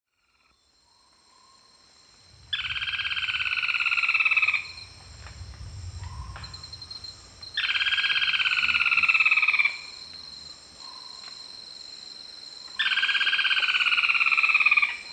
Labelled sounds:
Olive-backed Foliage-gleaner (Automolus infuscatus)
- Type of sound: song
- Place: Paucarillo, rio Orosa, Loreto, Peru
- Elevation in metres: 100